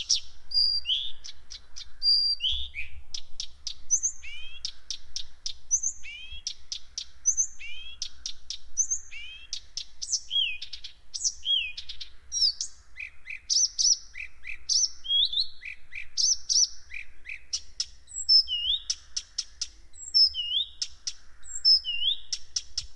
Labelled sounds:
Blyth's Reed Warbler (Acrocephalus dumetorum)